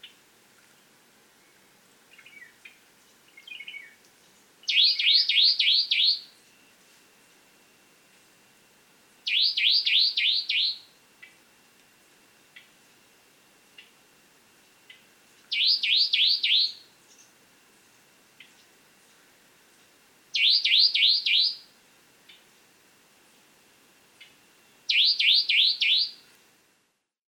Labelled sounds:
Mangrove Vireo (Vireo pallens)
- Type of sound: call